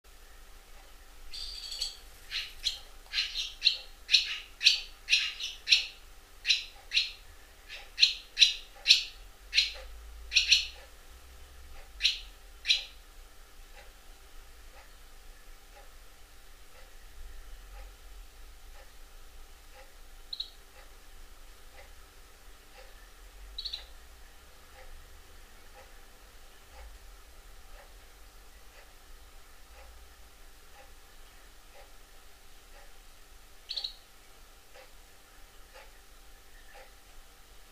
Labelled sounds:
Barn Swallow (Hirundo rustica)
- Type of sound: call, flight call, song
- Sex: female, male
- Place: chiclana, cádiz, andalucía, Spain
- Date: 2017-03-20